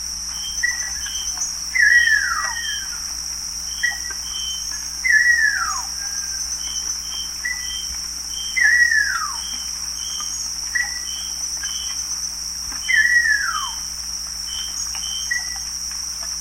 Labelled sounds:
Great Eared Nightjar (Lyncornis macrotis)
- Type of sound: song
- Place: PICOP, Bislig, Mindanao, Philippines
- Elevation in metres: 160
- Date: 2015-01-25 05:30